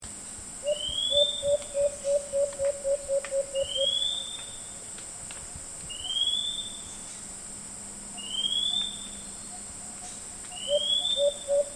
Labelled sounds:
White-eared Brown Dove (Phapitreron leucotis)
- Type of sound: song
- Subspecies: brevirostris
- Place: Mindanao; Zamboanga, Pasonanca Watershed Reserve, Japa, Philippines
- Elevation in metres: 550
- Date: 2009-12-12